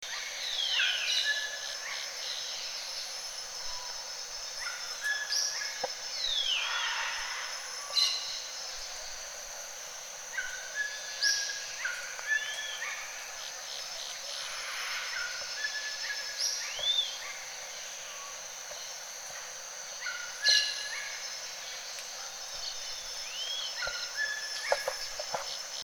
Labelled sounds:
Band-tailed Manakin (Pipra fasciicauda)
- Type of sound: call, song
- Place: Purus River, Boca do Acre, State of Amazonas, Brazil
- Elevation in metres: 150
- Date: 2017-07-22 06:30
- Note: FCF02250 - Fonoteca Casa da Floresta